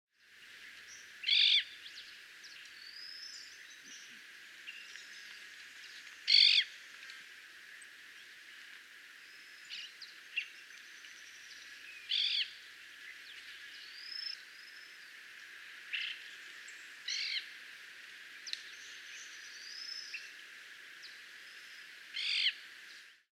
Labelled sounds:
Monk Parakeet (Myiopsitta monachus)
- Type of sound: call
- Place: Taco Pozo, Chaco, Argentina
- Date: 2013-10-22 09:00